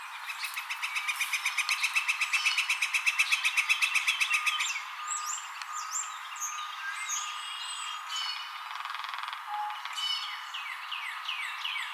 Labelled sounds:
Northern Flicker (Colaptes auratus)
- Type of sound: drumming, song
- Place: Hawk Rise Sanctuary (near Linden), Union County, New Jersey, United States
- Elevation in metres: 0
- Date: 2022-03-16 07:30